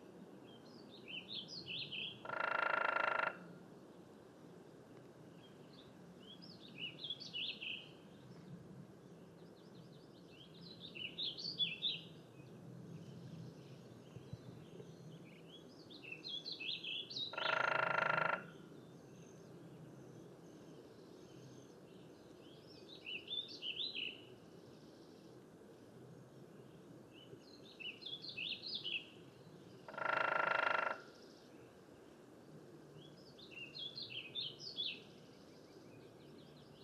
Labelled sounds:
Hairy Woodpecker (Leuconotopicus villosus)
- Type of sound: drumming